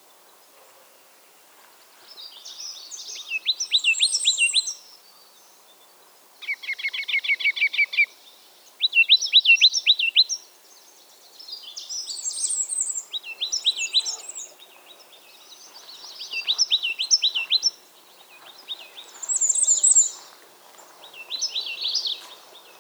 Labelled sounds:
Ruby-crowned Kinglet (Corthylio calendula)